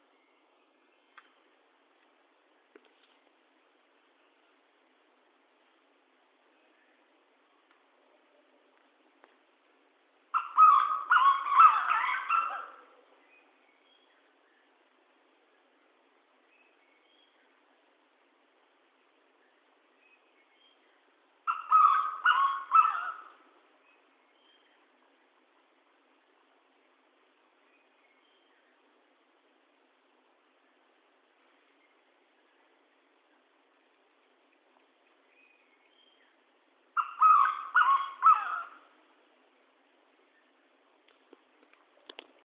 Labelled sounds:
Grey Junglefowl (Gallus sonneratii)
- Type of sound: call